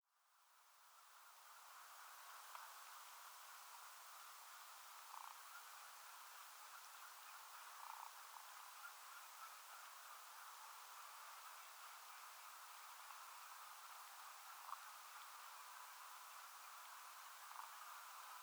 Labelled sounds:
Mute Swan (Cygnus olor)
- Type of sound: nocturnal flight call
- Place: Stepnoy, Sozak, South Kazakhstan Province, Kazakhstan
- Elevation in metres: 260
- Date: 2022-03-29 05:10